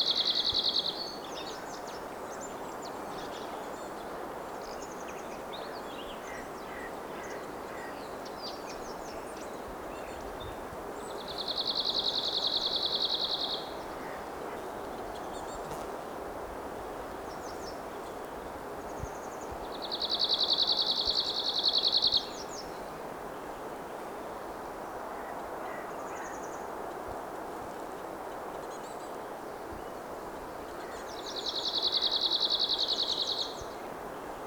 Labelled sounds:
Arctic Warbler (Phylloscopus borealis)
- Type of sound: song